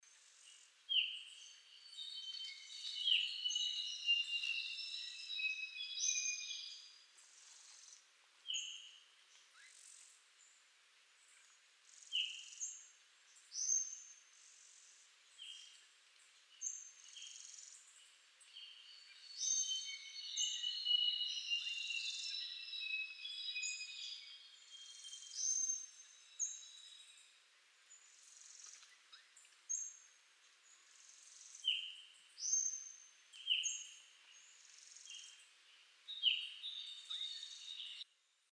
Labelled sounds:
Guatemalan Tyrannulet (Zimmerius vilissimus)
- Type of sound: call
- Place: Campamento El Triunfo, Chiapas, Mexico
- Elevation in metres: 2000
- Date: 2015-03-25 08:42